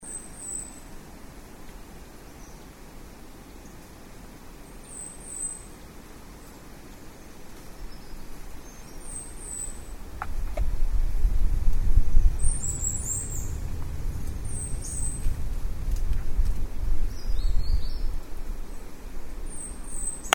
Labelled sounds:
Sulawesi Bush Warbler (Locustella castanea)
- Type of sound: song
- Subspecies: sspp
- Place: Sulawesi: nr Molino, Lompobattang Mts, Indonesia
- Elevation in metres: 1230
- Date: 2011-08-27 08:45
- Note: not seen. Taxonomy of the B. castaneus group needs revision